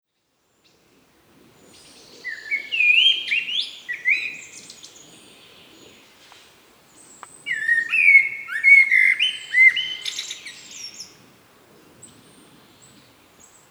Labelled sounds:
Common Blackbird (Turdus merula)
- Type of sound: song
- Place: Naturpark Stromberg-Heuchelberg, Baden-Württemberg, Germany
- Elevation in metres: 400
- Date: 2015-06-15
- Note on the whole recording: Deciduous forest, noon